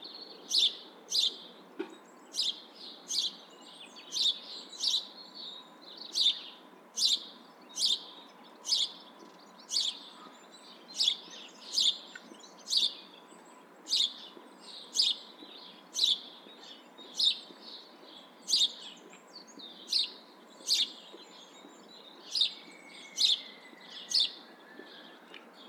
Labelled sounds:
House Sparrow (Passer domesticus)
- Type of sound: call